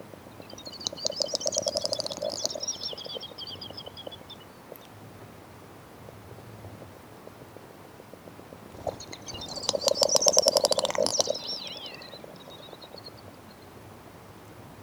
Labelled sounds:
Great Snipe (Gallinago media)
- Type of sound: song